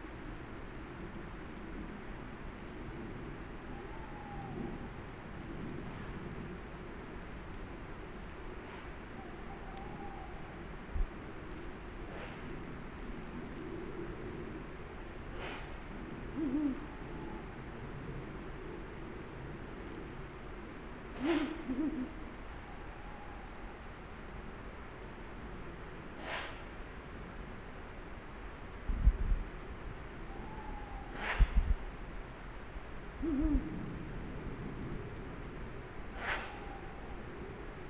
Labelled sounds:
Ural Owl (Strix uralensis)